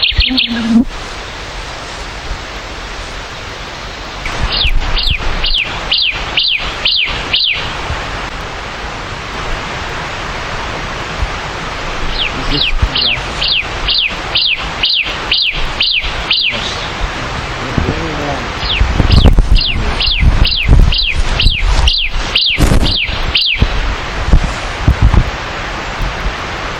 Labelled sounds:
Evergreen Forest Warbler (Bradypterus lopezi)
- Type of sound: call